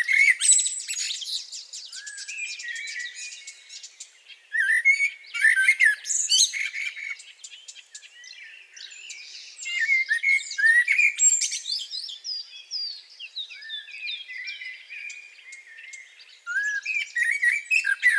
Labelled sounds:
Common Blackbird (Turdus merula)
- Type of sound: song